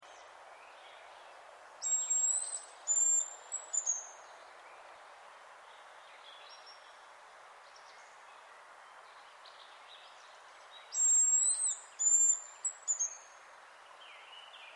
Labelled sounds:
Hazel Grouse (Tetrastes bonasia)
- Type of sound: song
- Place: Knyszyn Forest, Poland
- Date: 2011-04-12 7:00